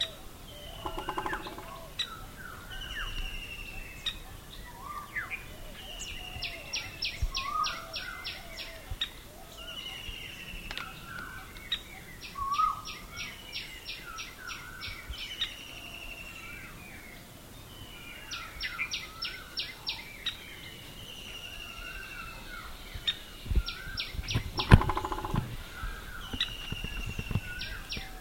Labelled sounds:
Fulvous-breasted Woodpecker (Dendrocopos macei)
- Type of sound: call
- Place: Narendrapur, West Bengal, India
- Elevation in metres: 10
- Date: 2013-03-17 07:00
- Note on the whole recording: Background species are common hawk cuckoo white-throated woodpecker common tailor bird spotted dove blue-throated barbet